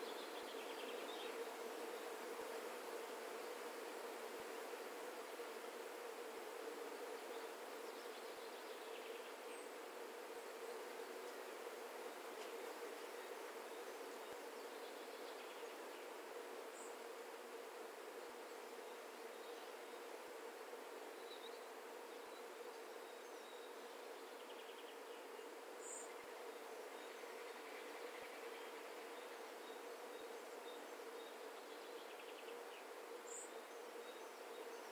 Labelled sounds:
Great Spotted Woodpecker (Dendrocopos major)